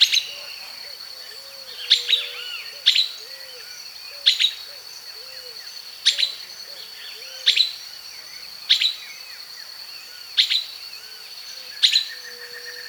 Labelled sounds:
Streaked Flycatcher (Myiodynastes maculatus)
- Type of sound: call